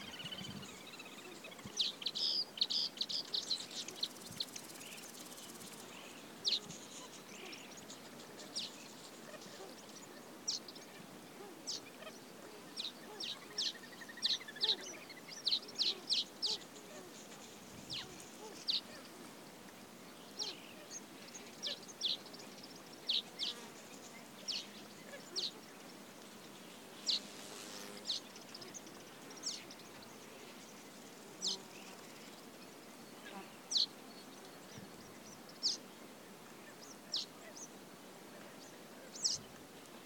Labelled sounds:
Little Grebe (Tachybaptus ruficollis)
- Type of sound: call